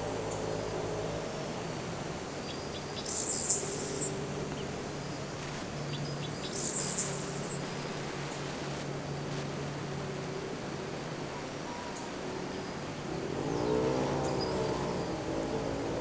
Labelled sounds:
Black-faced Grassquit (Melanospiza bicolor)
- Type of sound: song